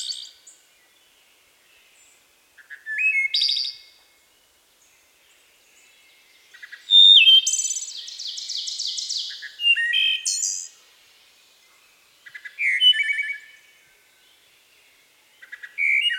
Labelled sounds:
Wood Thrush (Hylocichla mustelina)
- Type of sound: song